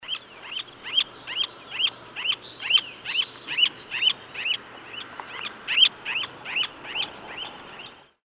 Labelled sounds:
Semipalmated Plover (Charadrius semipalmatus)
- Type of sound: song
- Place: Barrow, North Slope, Alaska, United States
- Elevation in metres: 0
- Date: 2016-06-12 06:00